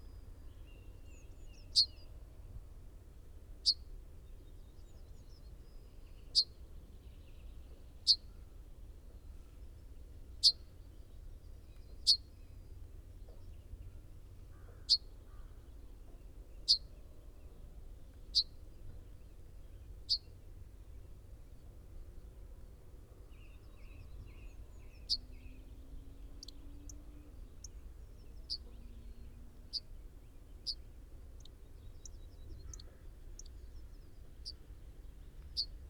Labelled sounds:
Yellowhammer (Emberiza citrinella)